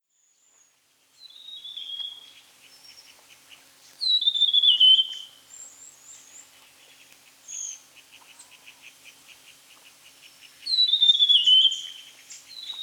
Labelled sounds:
Rufous Sibia (Heterophasia capistrata)
- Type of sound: song
- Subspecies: nigriceps
- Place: Mount Pulchowki, central region, Nepal
- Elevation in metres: 2290
- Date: 1986-12-27 12:00
- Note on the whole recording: Song of two birds